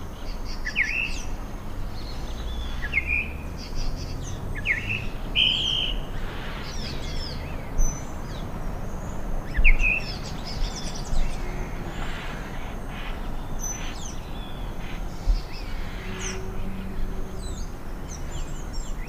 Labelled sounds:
Tropical Mockingbird (Mimus gilvus)
- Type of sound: song